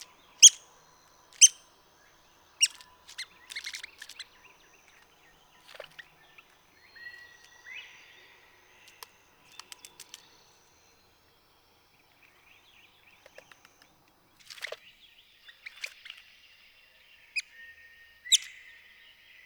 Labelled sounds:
Red-cockaded Woodpecker (Leuconotopicus borealis)